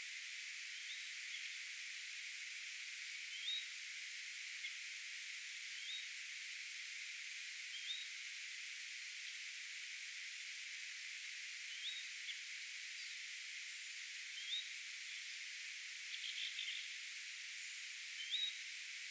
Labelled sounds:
Eurasian Siskin (Spinus spinus)
- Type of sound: call